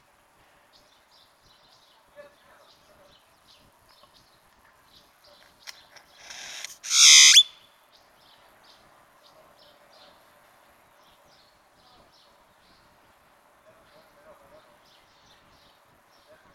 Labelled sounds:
Great-tailed Grackle (Quiscalus mexicanus)
- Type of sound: song